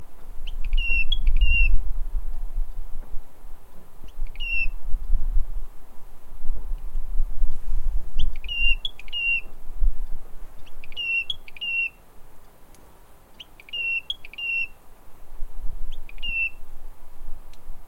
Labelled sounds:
Taiwan Bush Warbler (Locustella alishanensis)
- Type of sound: song
- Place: Taian Township, Miaoli County, Taiwan
- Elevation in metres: 3200
- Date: 2013-07-22 08:00